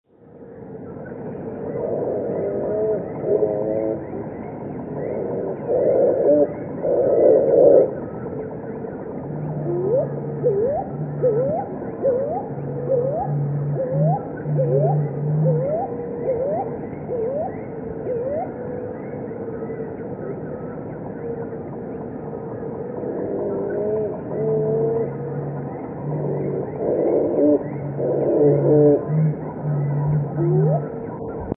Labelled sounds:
Bare-faced Curassow (Crax fasciolata)
- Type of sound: song
- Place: Hacienda Santa Isabel, Transpantaneira, Brazil
- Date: 1995-09-28